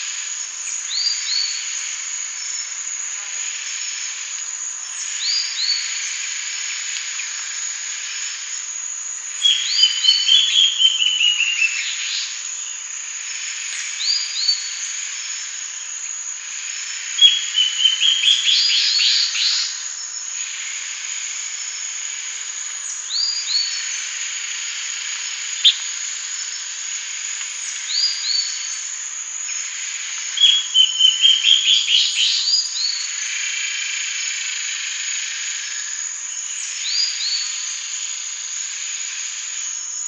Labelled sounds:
Guianan Warbling Antbird (Hypocnemis cantator)
- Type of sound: song